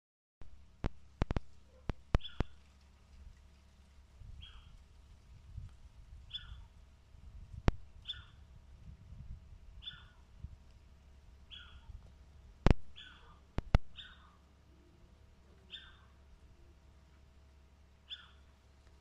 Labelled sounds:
Little Owl (Athene noctua)
- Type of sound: song
- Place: Beravci, Općina Velika Kopanica, Brodsko-posavska županija, Croatia
- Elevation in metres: 30
- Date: 2020-11-03 18:30